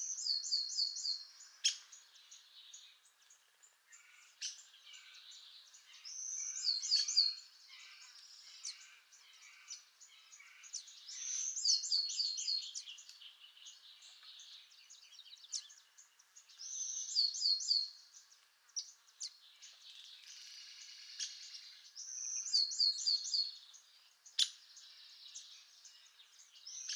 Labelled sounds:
Bewick's Wren (Thryomanes bewickii)